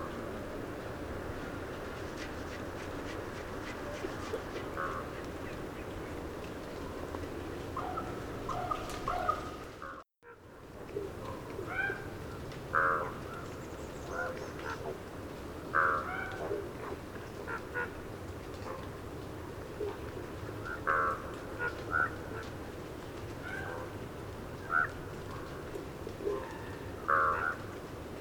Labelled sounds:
Northern Raven (Corvus corax)
- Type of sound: call